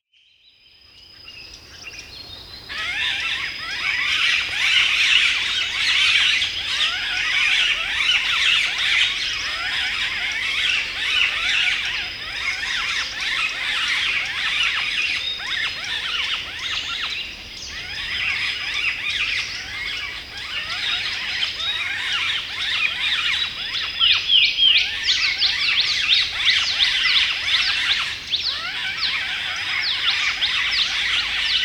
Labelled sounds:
Large Cuckooshrike (Coracina macei)
- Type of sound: song
- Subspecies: siamensis
- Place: Thikhong Substation, Thung Yai Naresuan Wildlife Sanctuary, Thailand
- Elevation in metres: 800
- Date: 2017-12-09 07:30